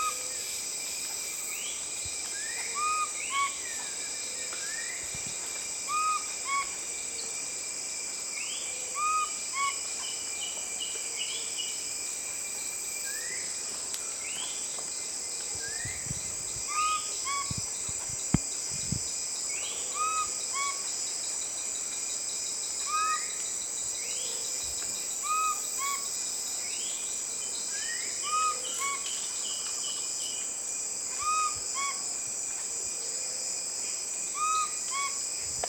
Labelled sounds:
Large-headed Flatbill (Ramphotrigon megacephalum)
- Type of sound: song